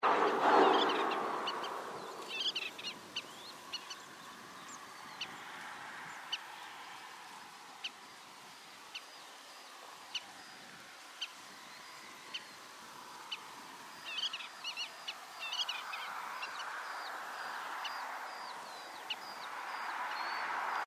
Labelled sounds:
Collared Pratincole (Glareola pratincola)
- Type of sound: call
- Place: Arles, Bouches-du-Rhône, Provence-Alpes-Côte d'Azur, France
- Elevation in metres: 0
- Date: 2020-06-07 13:00